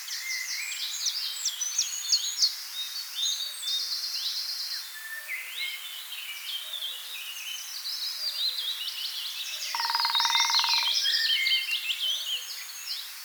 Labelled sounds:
Grey-headed Woodpecker (Picus canus)
- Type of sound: drumming